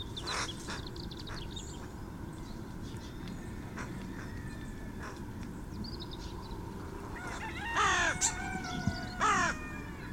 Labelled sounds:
Carrion Crow (Corvus corone)
- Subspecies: corone
- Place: Raizeux, Yvelines, Île-de-France, France
- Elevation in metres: 150
- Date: 2020-10-28 07:30